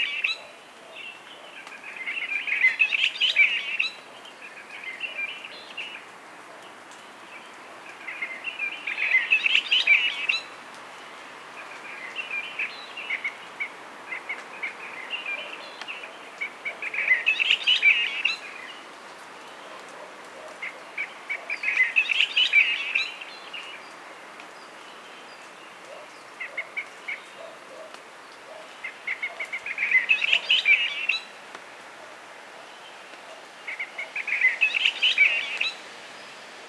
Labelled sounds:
Reunion Bulbul (Hypsipetes borbonicus)
- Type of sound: song